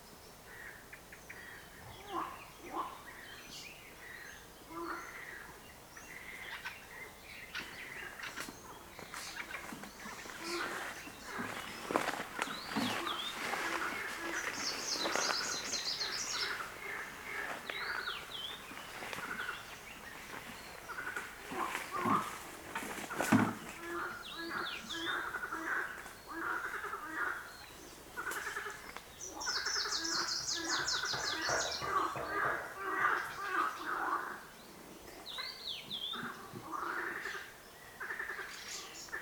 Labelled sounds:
Greenish Warbler (Phylloscopus trochiloides)
- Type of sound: song